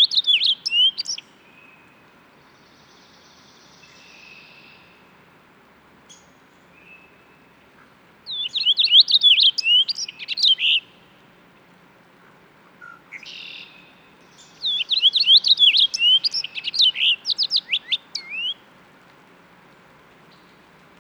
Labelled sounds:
Purple Finch (Haemorhous purpureus)
- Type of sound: song